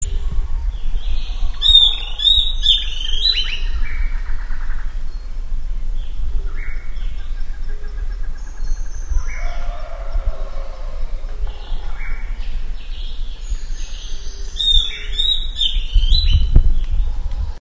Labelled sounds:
Southern Antpipit (Corythopis delalandi)
- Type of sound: song
- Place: Muniz Freire, Espirito Santo, Brazil
- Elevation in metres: 400
- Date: 2012-08-20 08:00